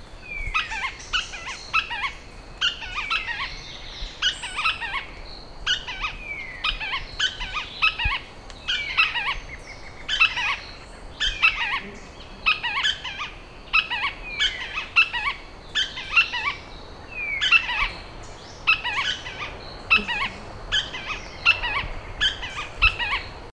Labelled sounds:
Ruddy Spinetail (Synallaxis rutilans)
- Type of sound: song